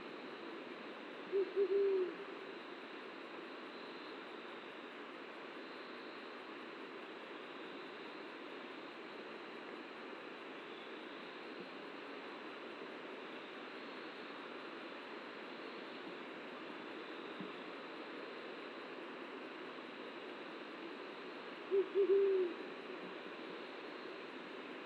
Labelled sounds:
Brown Wood Owl (Strix leptogrammica)
- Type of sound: song
- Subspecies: ticehursti
- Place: Tai Po Kau, New Territories, Hong Kong, China
- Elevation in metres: 160
- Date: 2017-03-29 20:00
- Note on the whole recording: Evergreen broadleaf secondary forest. Normalised, 8dB NR, 24dB LP 3kHz